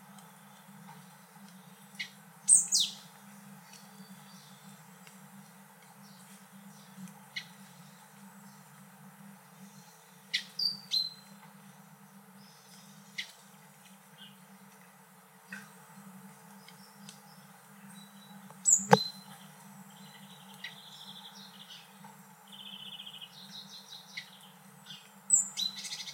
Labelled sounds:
Great Tit (Parus major)
- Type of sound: alarm call